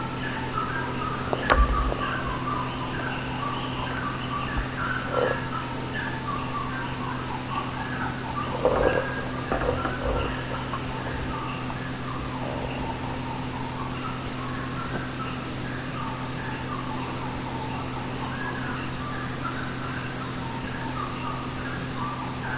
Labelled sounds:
Grey-cowled Wood Rail (Aramides cajaneus)